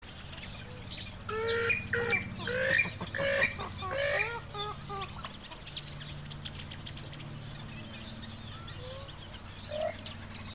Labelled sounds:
Western Swamphen (Porphyrio porphyrio)
- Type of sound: call
- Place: brazo del este, sevilla, andalucía, Spain
- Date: 2016-07-05
- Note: un tarajal aledaño a una zona inundada con carrizos y vegetación subacuática